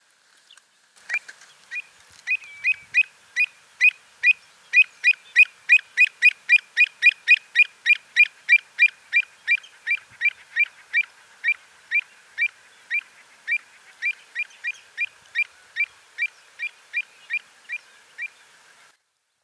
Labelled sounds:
Pied Avocet (Recurvirostra avosetta)
- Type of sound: alarm call
- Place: es Salobrar de Campos, Mallorca, Illes Balears, Spain
- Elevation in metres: 3
- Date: 2017-05-13 20:56
- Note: Highpass filtered. Original 24-bit 96kHz recording available from recorder